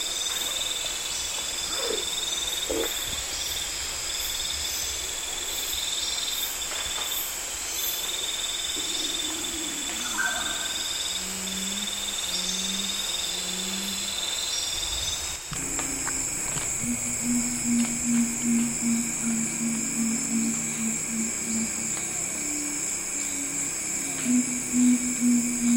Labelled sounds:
Goliath Coucal (Centropus goliath)